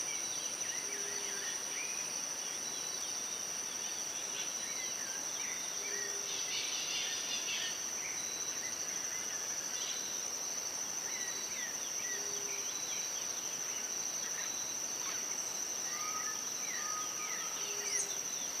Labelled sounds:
Ruddy Quail-Dove (Geotrygon montana)
- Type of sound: song
- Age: adult
- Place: Fazenda São Miguel, Itajá, Goiás, Brazil
- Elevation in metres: 550
- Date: 2023-10-19 6:37
- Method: in the hand